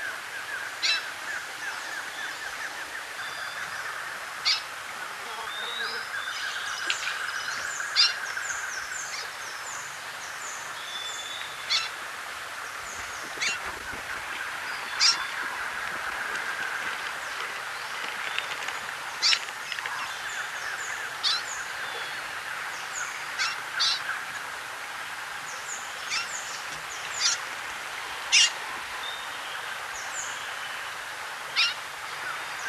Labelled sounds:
Crimson-fronted Cardinal (Paroaria baeri)
- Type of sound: call